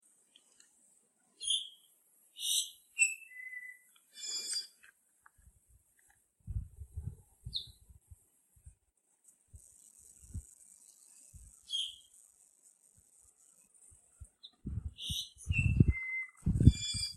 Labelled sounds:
Iiwi (Drepanis coccinea)
- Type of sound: song
- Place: Alaka'i Wilderness Preserve, Halepa'akai Stream, Kauai, Hawaii, United States
- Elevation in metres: 1300
- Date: 2015-03-16 10:30